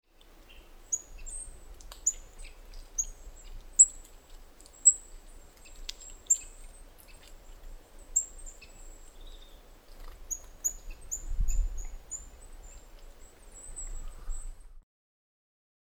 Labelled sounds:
Eurasian Treecreeper (Certhia familiaris)
- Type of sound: call
- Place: Gmina Iłowo-Osada (near Iłowo-Osada), Działdowo County, Warmian-Masurian Voivodeship, Poland
- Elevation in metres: 160
- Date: 2016-12-15 09:00